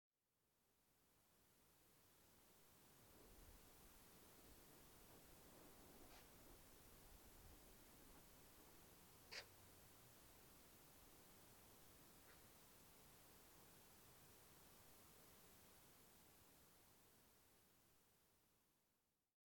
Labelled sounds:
Jack Snipe (Lymnocryptes minimus)
- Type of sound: nocturnal flight call
- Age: adult
- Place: Rùm, Highland Council, Scotland, United Kingdom
- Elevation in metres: 10
- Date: 2023-11-28 22:02